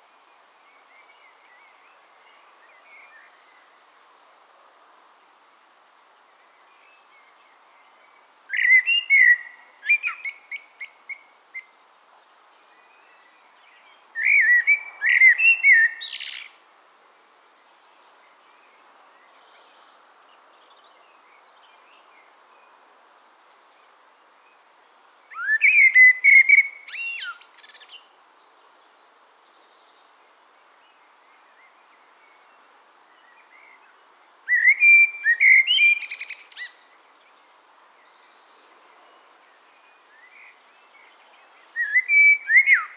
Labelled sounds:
Common Blackbird (Turdus merula)
- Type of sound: song